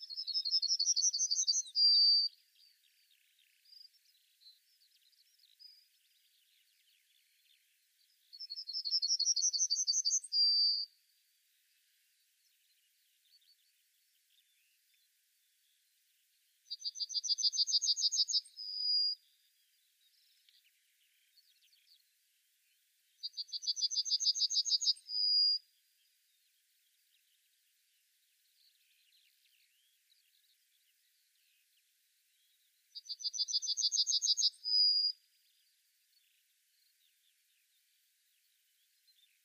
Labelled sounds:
Yellowhammer (Emberiza citrinella)
- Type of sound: song